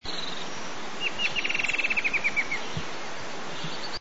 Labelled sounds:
Rufous-margined Antwren (Herpsilochmus rufimarginatus)
- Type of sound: song
- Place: Ubatuba, SP. Fazenda Angelim, Brazil